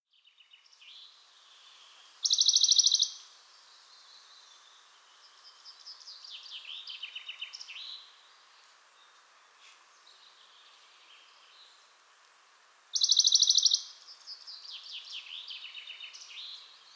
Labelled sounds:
Western Bonelli's Warbler (Phylloscopus bonelli)
- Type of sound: song
- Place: Uddel, Apeldoorn, Gelderland, Netherlands
- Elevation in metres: 40
- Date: 2021-05-17 17:24